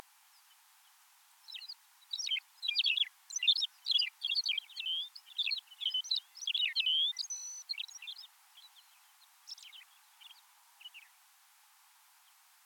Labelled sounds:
Thick-billed Longspur (Rhynchophanes mccownii)
- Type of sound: flight song
- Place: Pawnee National Grassland, Colorado, United States
- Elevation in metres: 1600
- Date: 2006-05-02